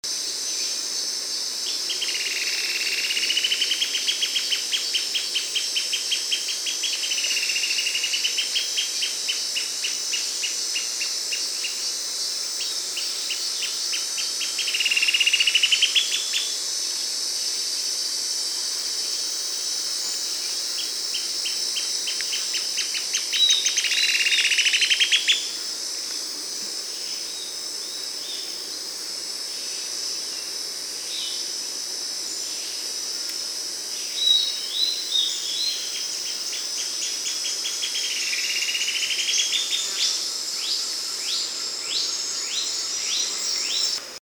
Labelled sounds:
Lesser Woodcreeper (Xiphorhynchus fuscus)
- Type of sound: song
- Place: PP Urugua-i, Misiones, Argentina
- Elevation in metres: 320
- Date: 2002-11-20 07:45